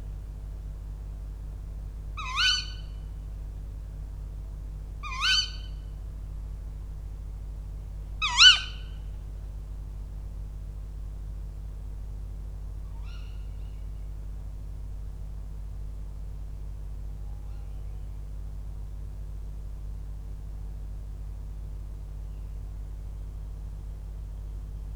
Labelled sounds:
Tawny Owl (Strix aluco)
- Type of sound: flight call